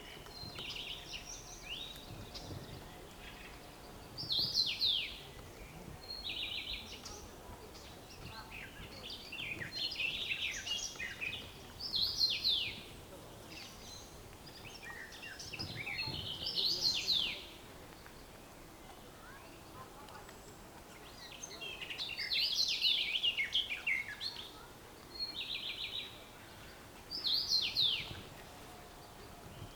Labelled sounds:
Common Rosefinch (Carpodacus erythrinus)
- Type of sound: song